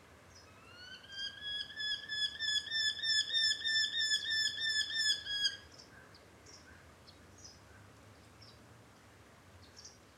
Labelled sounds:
Eurasian Hobby (Falco subbuteo)